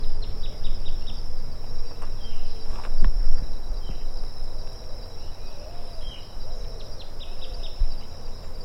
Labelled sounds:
Chaco Earthcreeper (Tarphonomus certhioides)
- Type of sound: song
- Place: Los Molles, Córdoba, Argentina
- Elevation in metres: 950
- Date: 2015-03-05 07:30
- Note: The bird was in the deep of bushes, by a house. The overall landscape in the the region was dry montane forest (Chaco montano)